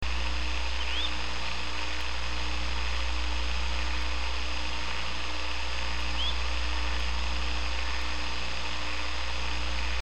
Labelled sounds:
Semipalmated Plover (Charadrius semipalmatus)
- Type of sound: flight call
- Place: Praia do Gamela, Sirinhaém, Pernambuco, Brazil
- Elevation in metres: 0
- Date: 2006-11-05 6:15